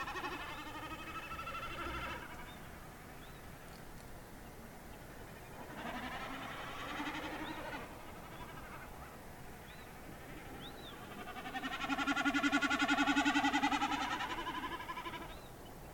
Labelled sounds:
Common Snipe (Gallinago gallinago)